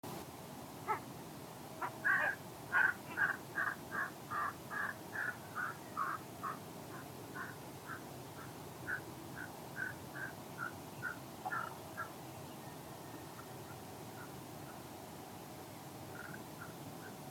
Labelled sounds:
Carrion Crow (Corvus corone)
- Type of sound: call
- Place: Augsburg, Siebenbrunn, wagu.wis, Germany
- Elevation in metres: 500
- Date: 2017-04-22 10:00